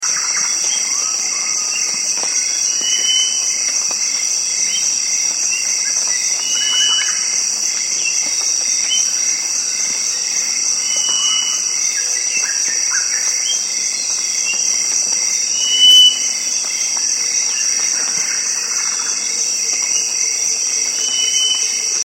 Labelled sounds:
Pale-breasted Illadopsis (Illadopsis rufipennis)
- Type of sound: song
- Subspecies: extrema
- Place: Asemkrom, Aowin/Suaman, Western, Ghana
- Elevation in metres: 100
- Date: 2014-02-26 14:30